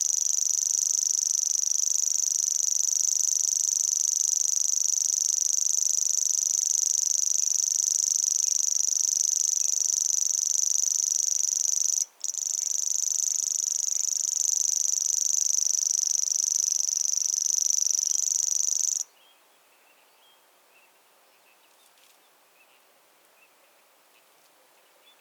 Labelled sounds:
Common Grasshopper Warbler (Locustella naevia)
- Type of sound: song